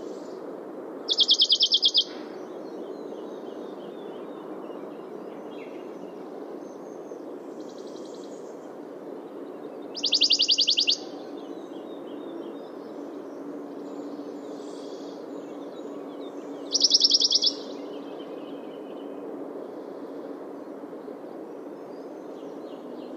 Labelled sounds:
Western Bonelli's Warbler (Phylloscopus bonelli)
- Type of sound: song